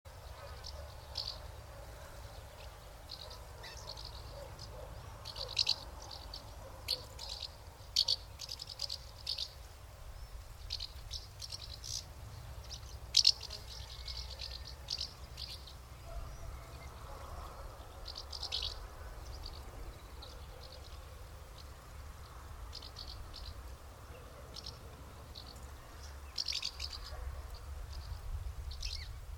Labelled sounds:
Common House Martin (Delichon urbicum)
- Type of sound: flight call
- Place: almonaster la real, huelva, andalucía, Spain
- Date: 2017-05-02
- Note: Grabado en un pueblo serrano entre bosques